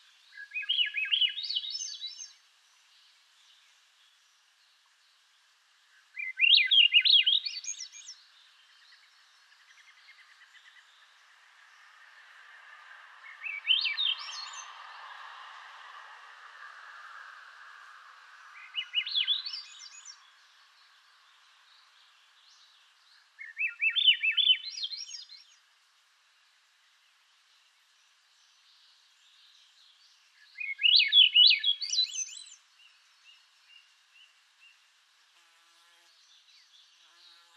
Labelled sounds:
Swainson's Thrush (Catharus ustulatus)
- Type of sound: song